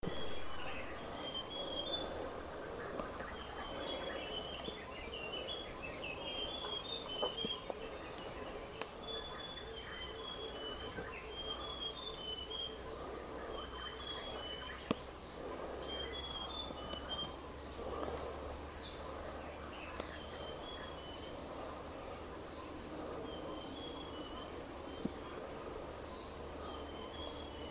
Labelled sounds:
Grey-throated Tit-Flycatcher (Myioparus griseigularis)
- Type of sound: call
- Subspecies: parelii
- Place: Atewa Range, Ghana
- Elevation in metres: 800
- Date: 2018-03-28 09:30